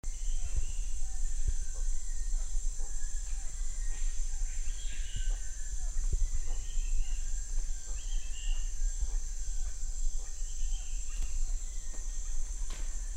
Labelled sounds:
Marail Guan (Penelope marail)
- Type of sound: alarm call
- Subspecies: jacupeba
- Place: Manaus, Amazonas, Brazil
- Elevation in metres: 120
- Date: 2011-01-11 09:00